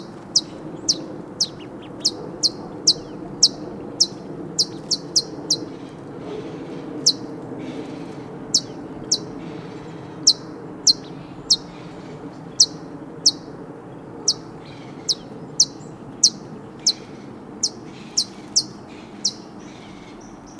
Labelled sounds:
Golden-crowned Sparrow (Zonotrichia atricapilla)
- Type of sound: call
- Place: American River Parkway (East of Watt), Sacramento, Sacramento County, California, United States
- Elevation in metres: 10
- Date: 2016-12-25 16:30